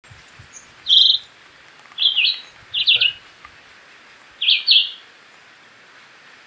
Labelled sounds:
Chivi Vireo (Vireo chivi)
- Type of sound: song
- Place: Nerópolis, Goiás-Fundação Paulo de Tarso, Brazil
- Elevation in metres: 850
- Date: 2017-08-20 09:30